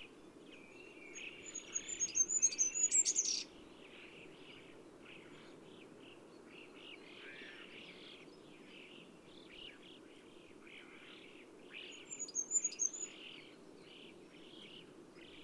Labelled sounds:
Goldcrest (Regulus regulus)
- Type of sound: song